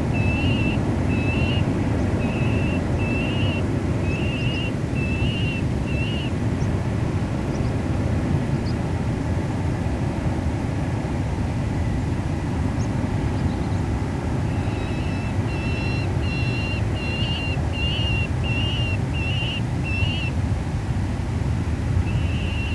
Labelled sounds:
Peregrine Falcon (Falco peregrinus)
- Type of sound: flight call